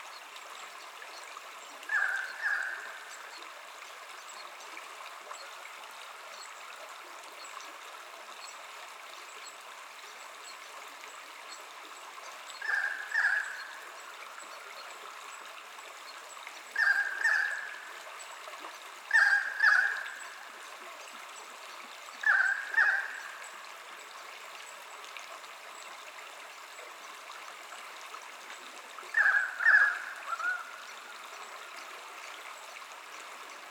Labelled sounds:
Pied Currawong (Strepera graculina)
- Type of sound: call